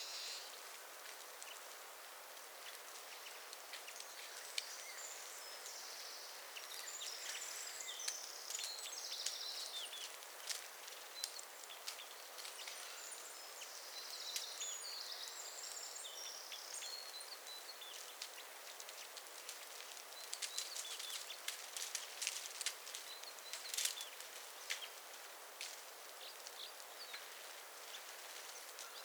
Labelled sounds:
Red Crossbill (Loxia curvirostra)